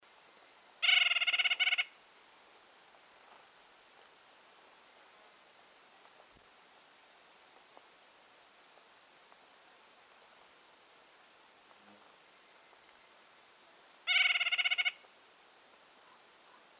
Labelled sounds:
White-breasted Nuthatch (Sitta carolinensis)
- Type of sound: call, song
- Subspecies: tenuissima
- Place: Telescope Peak, Panamint Mtns., Death Valley N.P., Inyo, California, United States
- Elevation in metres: 2700
- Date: 2000-05-20 07:50
- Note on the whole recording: another bird calling in "duet' of song and calls, but 180 degree off mic from the other, so not very loud; little contact calls after 1:20, some in flight